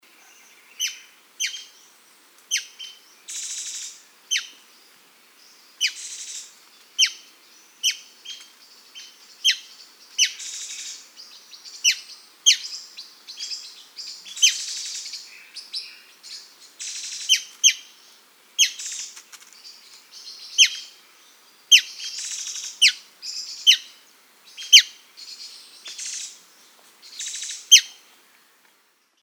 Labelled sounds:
Ferruginous Antbird (Drymophila ferruginea)
- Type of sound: call
- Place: Boa Nova, BA - wet forest, Brazil
- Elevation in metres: 825
- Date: 2001-11-07 10:37
- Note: Humid forest. Two birds present